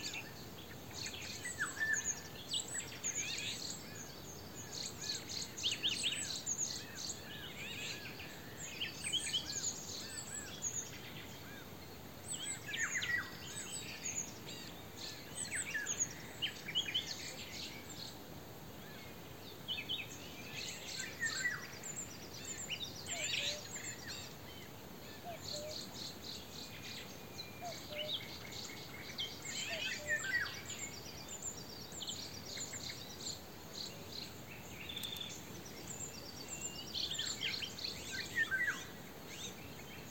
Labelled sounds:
Eurasian Golden Oriole (Oriolus oriolus)